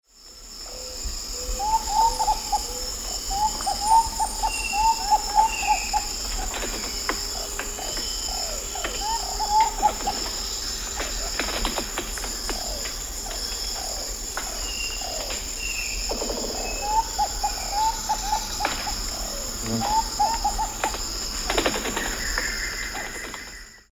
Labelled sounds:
Dusky Pigeon (Patagioenas goodsoni)
- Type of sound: begging call, song
- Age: adult, juvenile
- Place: Esmeraldas: Awacachi Biological Corridor, Río Bogotá area, Ecuador
- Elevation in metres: 100